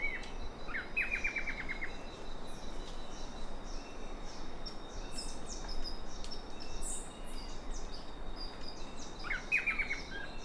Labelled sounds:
Blackish Antbird (Cercomacroides nigrescens)
- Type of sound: song
- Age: adult
- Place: Wild Sumaco Lodge, Cantón Archidona, Napo, Ecuador
- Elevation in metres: 1500
- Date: 2022-07-18 08:30